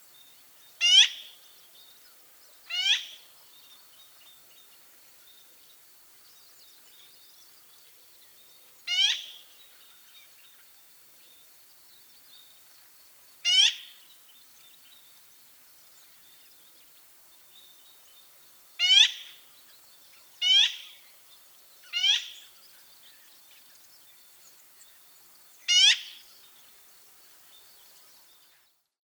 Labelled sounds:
Yellow-billed Magpie (Pica nuttalli)
- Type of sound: call